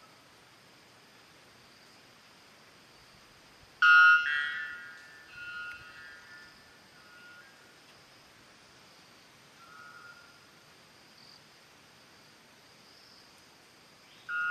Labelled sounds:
White Bellbird (Procnias albus)
- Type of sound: song